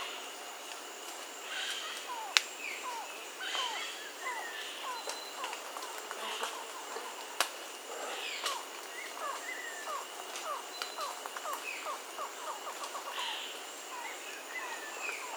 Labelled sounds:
Band-tailed Antshrike (Thamnophilus melanothorax)
- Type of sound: song